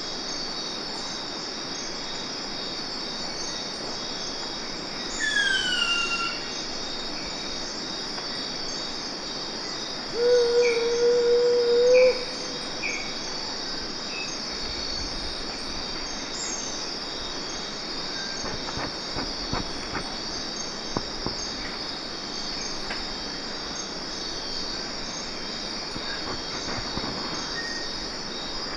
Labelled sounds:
Fearful Owl (Asio solomonensis)